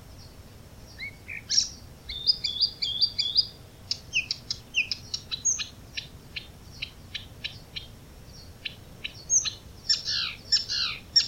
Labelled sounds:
Marsh Warbler (Acrocephalus palustris)
- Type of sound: song